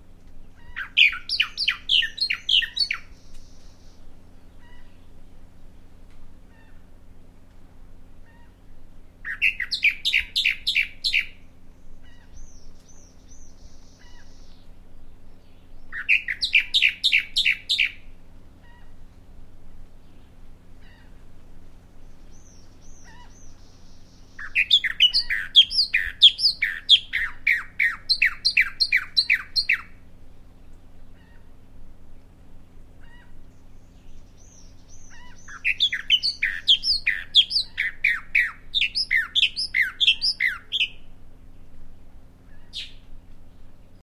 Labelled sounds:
Bahama Mockingbird (Mimus gundlachii)
- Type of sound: song